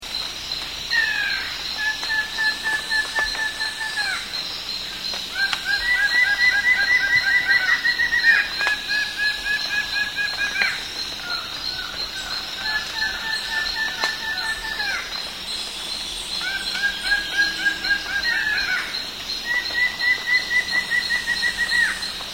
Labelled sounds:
Plain-winged Antshrike (Thamnophilus schistaceus)
- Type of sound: call, song
- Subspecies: schistaceus
- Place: Sajta, Cochabamba, Bolivia
- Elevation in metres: 250
- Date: 1994-11-30 7:00